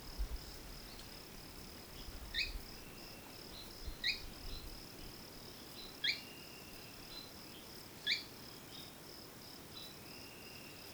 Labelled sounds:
Kaempfer's Tody-Tyrant (Hemitriccus kaempferi)
- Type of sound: song
- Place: Joinville, Santa Catarina, Brazil
- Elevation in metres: 40
- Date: 2018-10-12 10:00